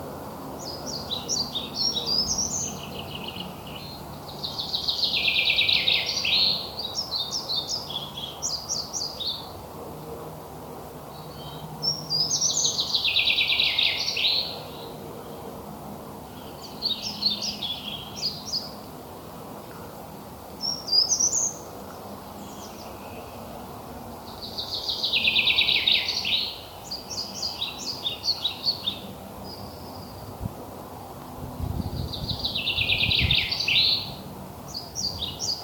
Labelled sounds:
European Pied Flycatcher (Ficedula hypoleuca)
- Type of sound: song
- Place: Arrondissement Antwerpen (near Kapellen), Antwerp, Flanders, Belgium
- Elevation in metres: 20
- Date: 2019-04-19